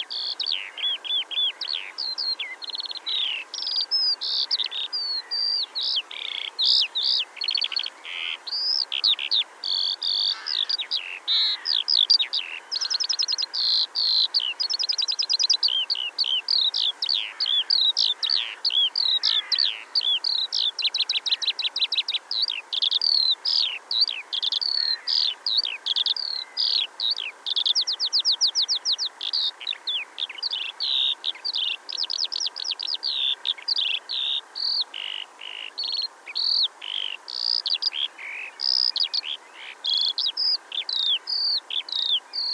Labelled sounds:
Eurasian Skylark (Alauda arvensis)
- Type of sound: song